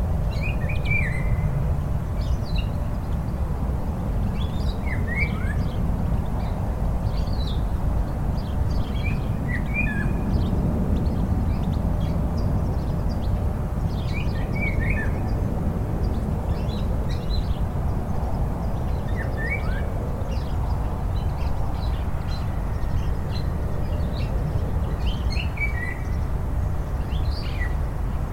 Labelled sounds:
Eurasian Golden Oriole (Oriolus oriolus)
- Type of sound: song